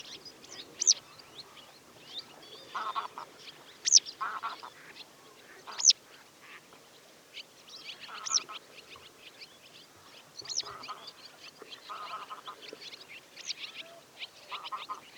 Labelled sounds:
Citrine Wagtail (Motacilla citreola)
- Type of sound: flight call
- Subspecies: citreola
- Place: Zavkhan, Uvs, Mongolia
- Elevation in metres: 1100
- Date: 2022-09-05 18:30